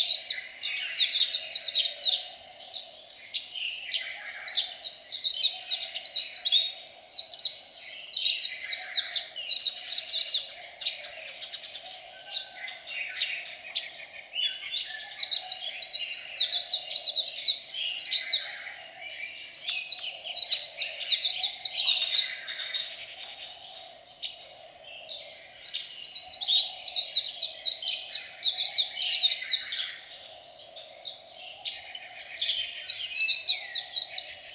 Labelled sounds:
Swinhoe's White-eye (Zosterops simplex)
- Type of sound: dawn song